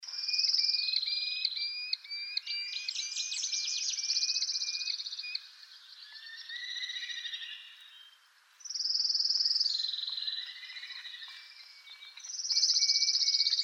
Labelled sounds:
Merlin (Falco columbarius)
- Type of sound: call
- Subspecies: suckleyi
- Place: Meziadin Lake Provincial Park, British Columbia, Canada
- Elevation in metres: 260
- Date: 2014-06-25 05:52
- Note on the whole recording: 2nd recording of long series of a nesting pair; shorter calls certainly came from adults; calls that sounded like begging calls came from a bird that was not seen well but could fly and was adult sized (it is late June; could be fledged begging young)